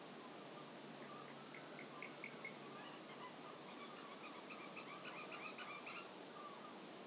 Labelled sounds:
Black-tailed Godwit (Limosa limosa)
- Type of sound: flight call, nocturnal flight call, song
- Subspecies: islandica
- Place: Knott End-on-Sea, Fylde, Lancashire, England, United Kingdom
- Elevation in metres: 0
- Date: 2019-04-19 04:31